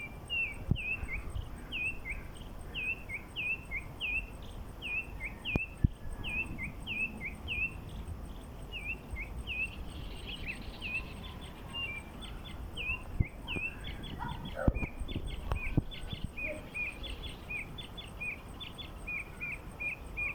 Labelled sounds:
African Thrush (Turdus pelios)
- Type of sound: song